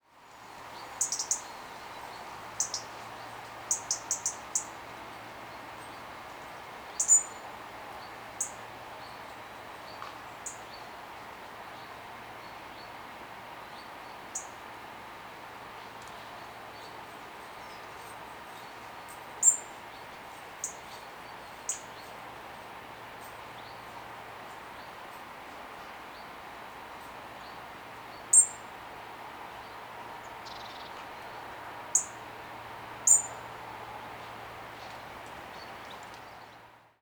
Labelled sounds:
European Robin (Erithacus rubecula)
- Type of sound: call
- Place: Gemeinde Meiningen (near Meiningen), Feldkirch District, Vorarlberg, Austria
- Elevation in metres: 420
- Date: 2021-10-14 09:00